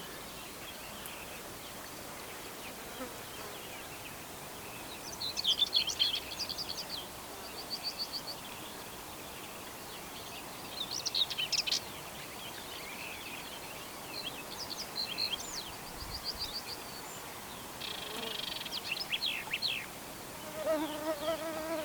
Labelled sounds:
Common Whitethroat (Curruca communis)
- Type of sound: song